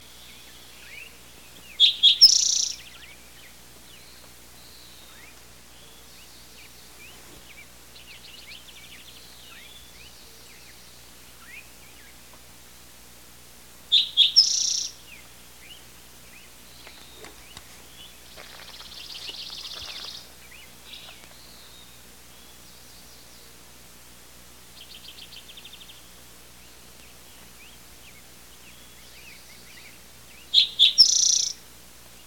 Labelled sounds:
Spotted Towhee (Pipilo maculatus)
- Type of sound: song
- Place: Burro Mountains, New Mexico, United States
- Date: 1998-06-01 07:00
- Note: ID certainty 100%. (Archiv. tape 76 side A track 22 seq. A)